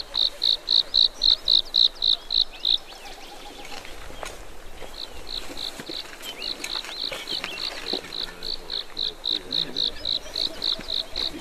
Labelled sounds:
Bluethroat (Luscinia svecica)
- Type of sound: song